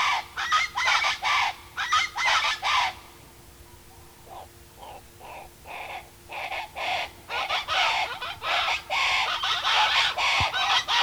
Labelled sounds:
Rufous-headed Chachalaca (Ortalis erythroptera)
- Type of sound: song